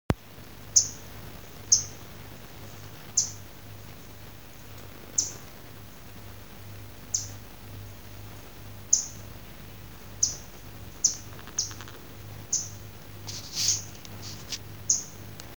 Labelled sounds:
Northern Parula (Setophaga americana)
- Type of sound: alarm call
- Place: El Bight, Guanaja, Bay Islands, Honduras
- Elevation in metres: 30
- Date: 2017-01-29 11:30